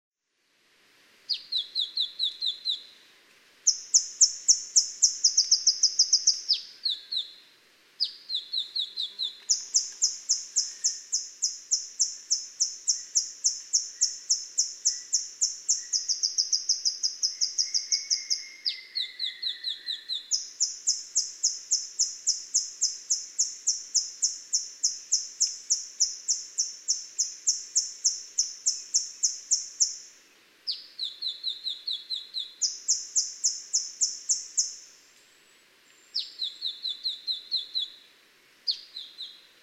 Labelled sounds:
Temminck's Sunbird (Aethopyga temminckii)
- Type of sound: song
- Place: Mount Kinabalu lower slopes, Bukit Ular trail, Sabah, Borneo, Malaysia
- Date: 2017-02-05 10:30